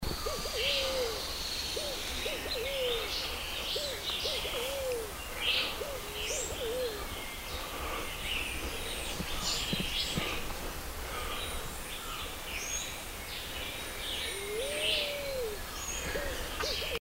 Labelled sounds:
Red-billed Pigeon (Patagioenas flavirostris)
- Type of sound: song
- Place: Finca Las Nubes, forest above the coffee plantation, Guatemala
- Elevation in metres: 1900
- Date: 2013-03-06 07:30
- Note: Uphill from our position, captured while trying to record Resplendent Quetzal, in thick forest habitat